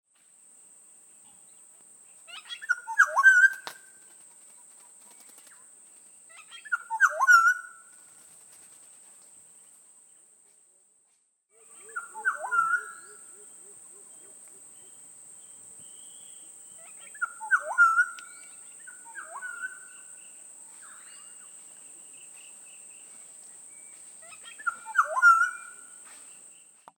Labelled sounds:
Brown Oriole (Oriolus szalayi)
- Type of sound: song
- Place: Lake Warangai, East Sepik Province, Papua New Guinea
- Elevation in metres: 45
- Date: 2010-06-14 17:25